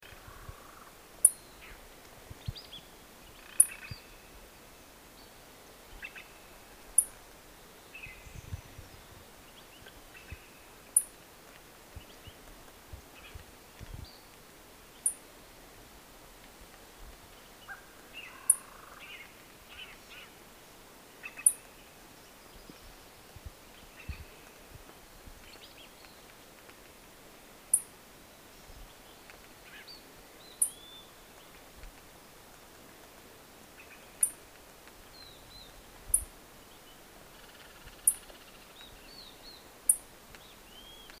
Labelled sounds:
Black-capped Sparrow (Arremon abeillei)
- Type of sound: call
- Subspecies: abeillei
- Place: Quebrada Limon, Peru